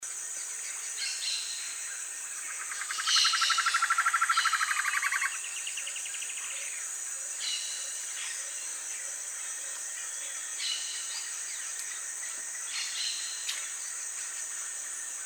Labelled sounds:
Amazonian Antshrike (Thamnophilus amazonicus)
- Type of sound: song
- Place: Cocha Yarina, Rio Napo, Loreto, Peru
- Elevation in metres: 100
- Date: 2013-12-26 10:30
- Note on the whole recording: Response to playback by a male perched about 1-2m up over water in igapo-like cocha-edge vegetation, then hopped up higher in large Ficus